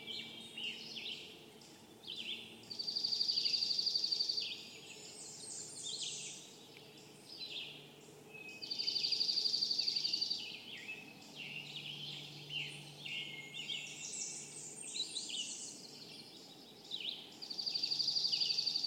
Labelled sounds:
Dark-eyed Junco (Junco hyemalis)
- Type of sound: song